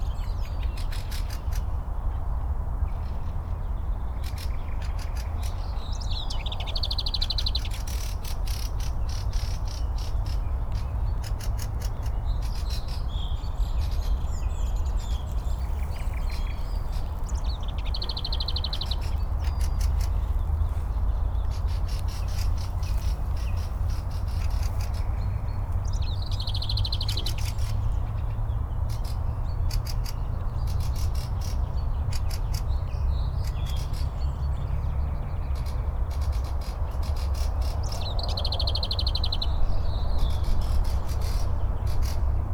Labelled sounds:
Lesser Whitethroat (Curruca curruca)
- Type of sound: song